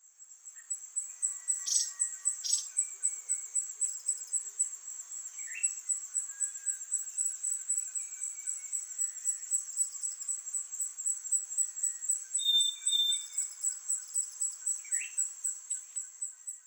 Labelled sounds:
Green Hylia (Hylia prasina)
- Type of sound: call, song
- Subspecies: prasina
- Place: Forêt de Boukitingo, Oussouye, Casamance, Senegal
- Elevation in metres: 30
- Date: 2019-07-04 07:15
- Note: Two calls, then song. Bulbul call most likely White-throated Greenbul, to be confirmed